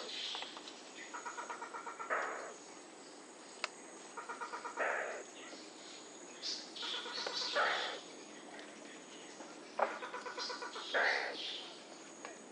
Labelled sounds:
Red-legged Crake (Rallina fasciata)